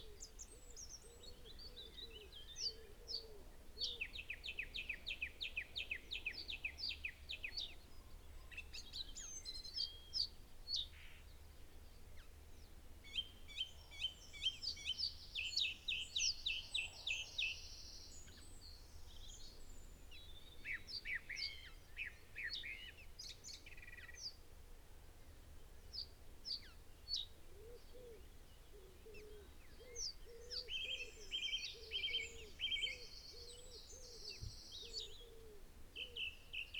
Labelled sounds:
Common Reed Bunting (Emberiza schoeniclus)
- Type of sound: song
- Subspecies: schoeniclus
- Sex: male
- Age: adult
- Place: Ryedale District (near Helperthorpe), North Yorkshire, England, United Kingdom
- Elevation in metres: 80
- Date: 2021-05-15 05:39
- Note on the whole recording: Reed bunting song ... dpa 4060s in parabolic to MIxPre 3 ... not edited ... background noise